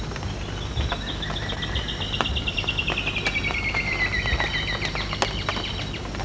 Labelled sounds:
Elegant Woodcreeper (Xiphorhynchus elegans)
- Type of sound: song
- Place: Cocha Cashu Biological Station, Manu National Park, Peru
- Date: 2001-08-24
- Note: one burst. Habitat: Evergreen lowland forest, Flood plain forest. Ref: CC4A3